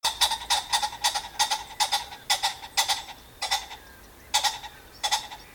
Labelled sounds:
Common Pheasant (Phasianus colchicus)
- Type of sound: call
- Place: Arrondissement de Mons (near Hensies), Hainaut, Wallonia, Belgium
- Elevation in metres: 20
- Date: 2022-03-04 18:45
- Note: AudioMoth, not edited recording